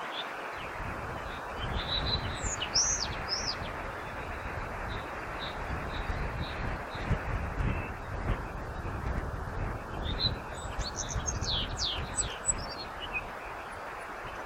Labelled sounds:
Semicollared Flycatcher (Ficedula semitorquata)
- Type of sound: song